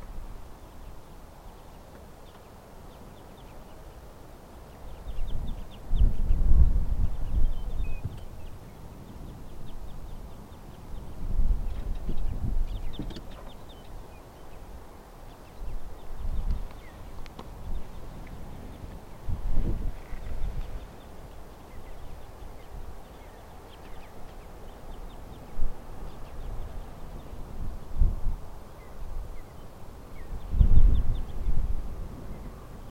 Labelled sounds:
Red Crossbill (Loxia curvirostra)
- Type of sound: call